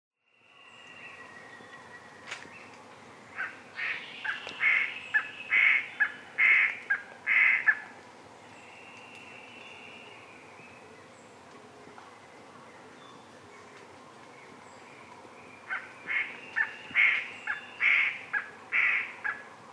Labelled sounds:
Grey Antbird (Cercomacra cinerascens)
- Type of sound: song
- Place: Estrada da Mineradora Sinop, Mato Grosso, Brazil
- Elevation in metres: 320
- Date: 2016-07-31 06:00